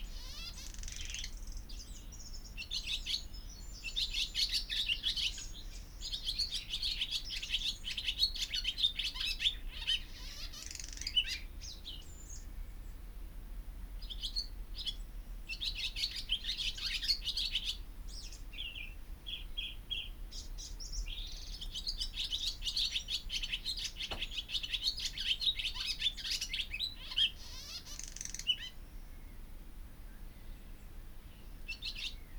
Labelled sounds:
Barn Swallow (Hirundo rustica)
- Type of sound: song